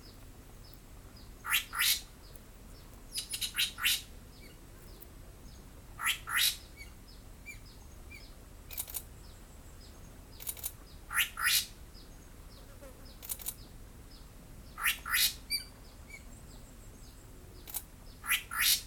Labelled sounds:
Greater Racket-tailed Drongo (Dicrurus paradiseus)
- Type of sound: call